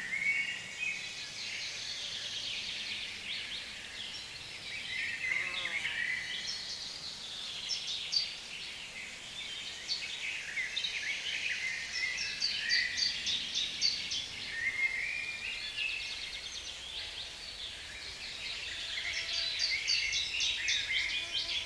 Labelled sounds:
Common Chiffchaff (Phylloscopus collybita)